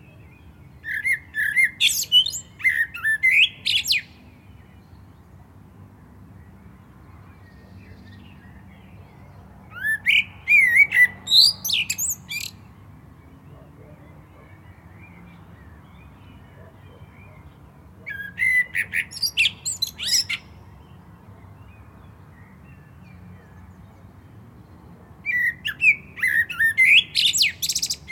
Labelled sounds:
Common Blackbird (Turdus merula)
- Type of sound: song